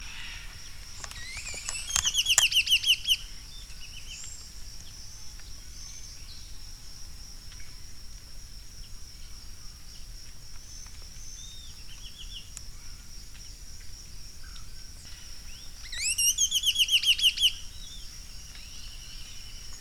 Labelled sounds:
Green-backed Becard (Pachyramphus viridis)
- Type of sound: song
- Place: Carajás, Salobo area, Pará, Brazil
- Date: 2005-01-15 09:00
- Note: ID certainty 100%. (Archiv. tape 354 side B track 20 seq. A)